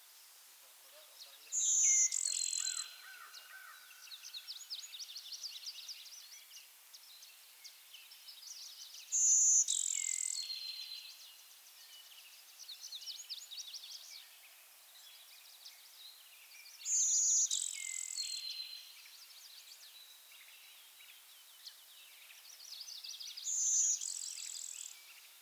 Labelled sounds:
Blue-winged Warbler (Vermivora cyanoptera)
- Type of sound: song
- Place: Norfolk (near Ungers Corner), Haldimand County, Ontario, Canada
- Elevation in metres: 240
- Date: 2023-05-23 09:00